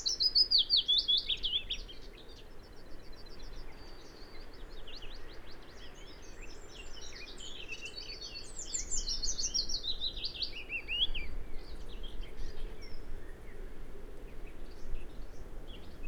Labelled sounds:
Willow Warbler (Phylloscopus trochilus)
- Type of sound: song